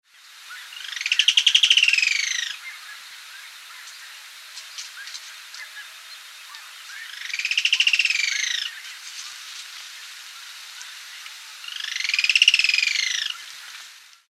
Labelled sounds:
Curve-billed Reedhaunter (Limnornis curvirostris)
- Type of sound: song
- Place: Talar de Belen, Escobar, Buenos Aires, Argentina
- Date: 2002-09-21